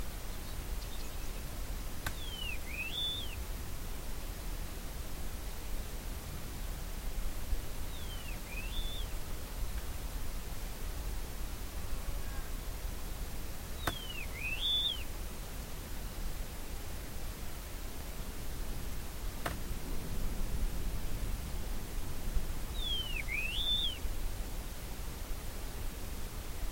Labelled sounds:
Karoo Long-billed Lark (Certhilauda subcoronata)
- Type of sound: call
- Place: Graaff-Reinet, Western District, Eastern Cape, South Africa
- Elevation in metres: 650
- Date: 2017-03-19 11:00